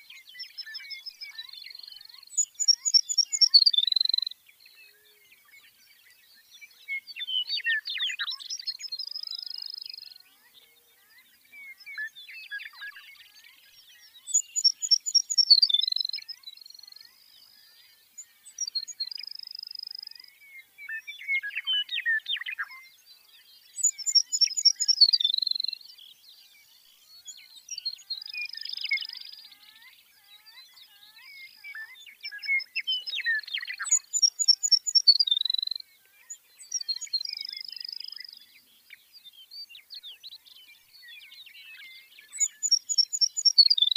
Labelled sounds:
Baird's Sparrow (Centronyx bairdii)
- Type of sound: song